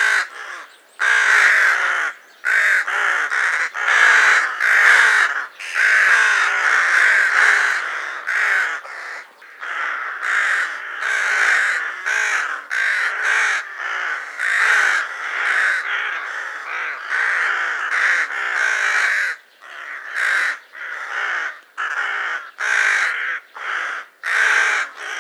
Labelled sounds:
Rook (Corvus frugilegus)
- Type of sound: call